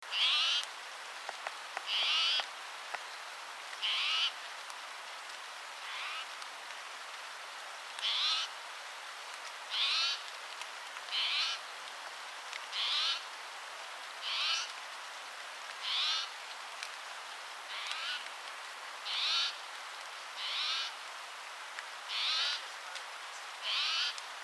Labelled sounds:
Spotted Towhee (Pipilo maculatus)
- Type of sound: call
- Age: adult
- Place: Wildwood Newberry Trailhead, Forest Park, Portland, Multnomah County, Oregon, United States
- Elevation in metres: 220
- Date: 2020-01-19 10:04